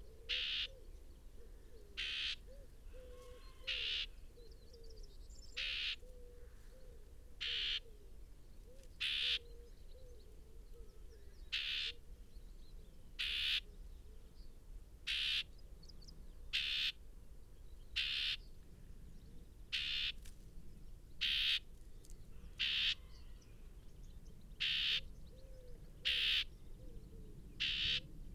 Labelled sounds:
Common Whitethroat (Curruca communis)
- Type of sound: call